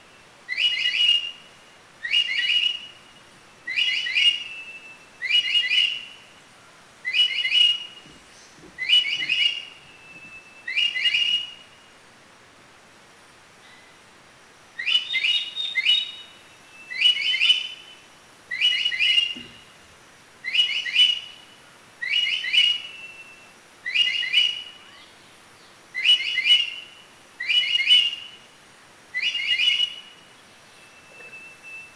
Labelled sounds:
Yellow-bibbed Lory (Lorius chlorocercus)
- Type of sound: call